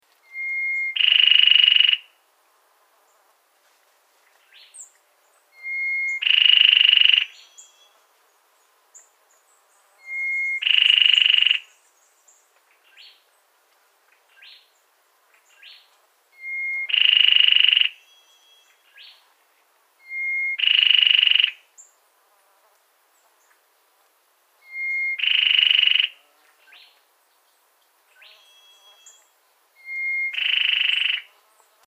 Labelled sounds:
Chestnut-breasted Wren (Cyphorhinus thoracicus)
- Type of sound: song
- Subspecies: thoracicus
- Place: Peru Abra Maruncunca, Puno, Peru
- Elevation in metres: 2050
- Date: 2009-11-08 11:20